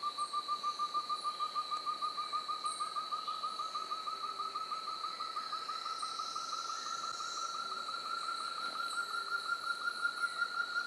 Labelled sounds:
Schwartz's Antthrush (Chamaeza turdina)
- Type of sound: song